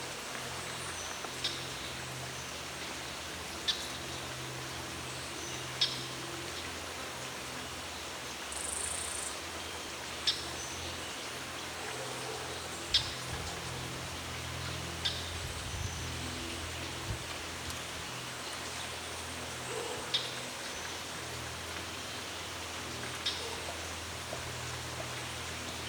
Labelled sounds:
Puerto Rican Oriole (Icterus portoricensis)
- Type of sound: call
- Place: El Yunque National Forest, Puerto Rico
- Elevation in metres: 380
- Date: 2019-02-04 10:10